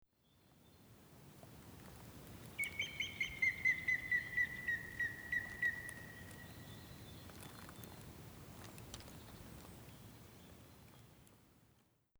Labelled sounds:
Grey-headed Woodpecker (Picus canus)
- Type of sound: song
- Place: Naturpark Stromberg-Heuchelberg, Baden-Württemberg, Germany
- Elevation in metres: 380
- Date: 2016-03-21
- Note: Deciduous forest. Early afternoon